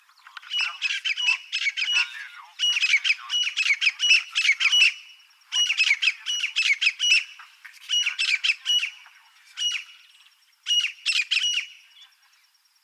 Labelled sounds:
Crested Francolin (Ortygornis sephaena)
- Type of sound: call
- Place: Babati, Manyara Region, Tanzania
- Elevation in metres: 1100
- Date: 2018-06-14 10:30